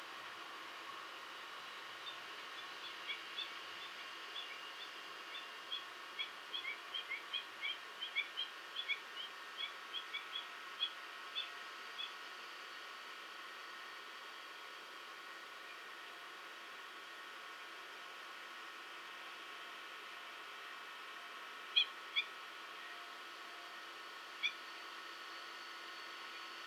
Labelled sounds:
Black-winged Stilt (Himantopus himantopus)
- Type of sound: nocturnal flight call
- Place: Plaça Vila VNG - Catalunya, Spain
- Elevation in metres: 20
- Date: 2021-04-14 00:49